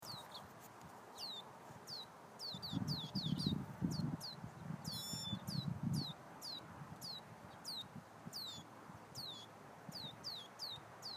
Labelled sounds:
Lesser Goldfinch (Spinus psaltria)
- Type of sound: begging call, call
- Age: juvenile
- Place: Yuma East Wetlands, Yuma, Arizona, United States
- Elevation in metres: 40
- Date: 2016-05-09 09:00
- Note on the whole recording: This was a dependent juvenile begging from an adult male in a mesquite tree about 7' from me. The male also gives a typical Lesser Goldfinch call a few times during the recording